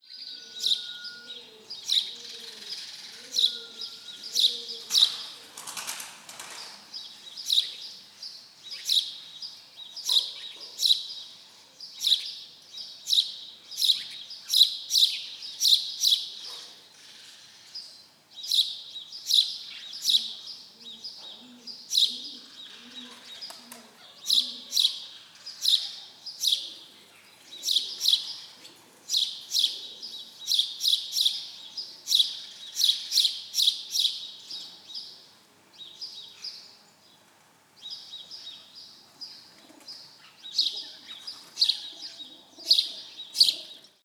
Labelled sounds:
House Sparrow (Passer domesticus)
- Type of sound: call
- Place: Cordes-sur-Ciel, Tarn, Occitanie, France
- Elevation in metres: 280
- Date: 2020-04-09 10:25